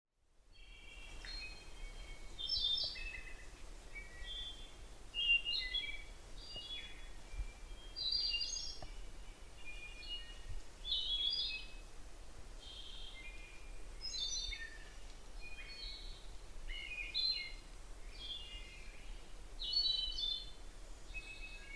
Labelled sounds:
Ruddy-capped Nightingale-Thrush (Catharus frantzii)
- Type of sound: song
- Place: PN La Tigra--Sector Jutiapa sendero principal (Reales Minas), Francisco Morazán, HN, Honduras
- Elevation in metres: 2100
- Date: 2015-05-09 05:00